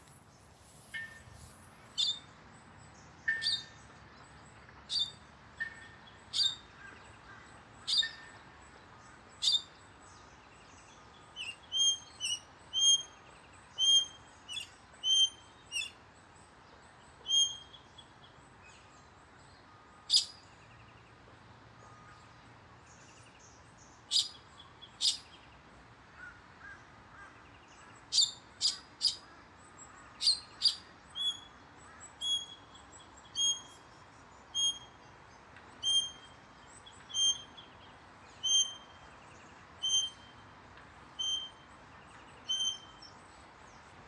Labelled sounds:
Australian King Parrot (Alisterus scapularis)
- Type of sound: call
- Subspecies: scapularis
- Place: Aspley, Brisbane City, Queensland, Australia
- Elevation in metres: 30
- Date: 2019-09-13 07:38